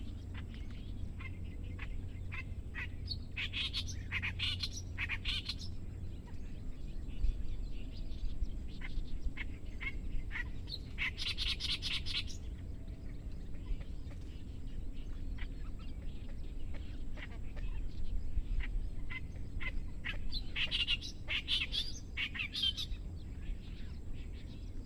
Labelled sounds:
Clamorous Reed Warbler (Acrocephalus stentoreus)
- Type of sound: song